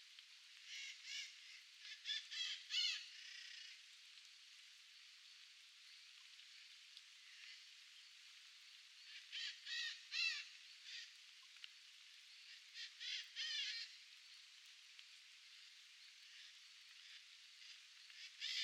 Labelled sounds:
Red-shouldered Macaw (Diopsittaca nobilis)